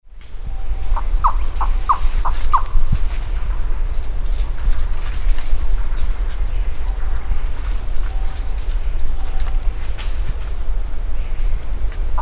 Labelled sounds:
Manu Antbird (Cercomacra manu)
- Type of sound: song
- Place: Pantiacolla Lodge, Manu, Madre de Dios, Peru
- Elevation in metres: 450
- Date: 2008-11-04 10:50